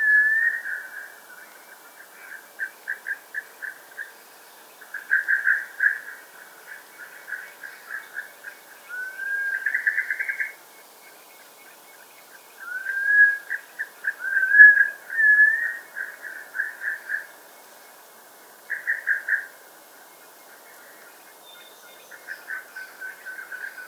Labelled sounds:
Finsch's Rufous Thrush (Stizorhina finschi)
- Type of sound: song